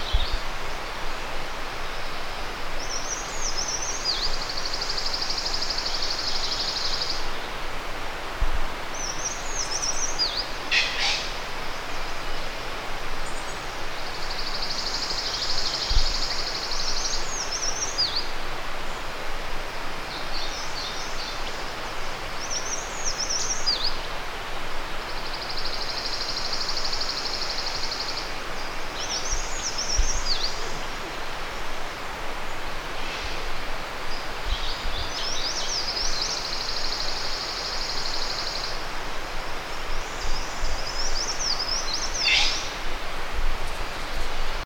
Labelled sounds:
Golden Pheasant (Chrysolophus pictus)
- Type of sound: call